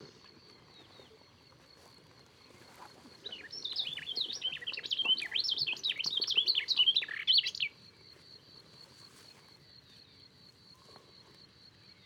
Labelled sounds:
Swamp Grass Babbler (Laticilla cinerascens)
- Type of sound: song
- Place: Dibru Saikhowa National Park, Assam, India
- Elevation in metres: 120
- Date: 2022-03-20 06:20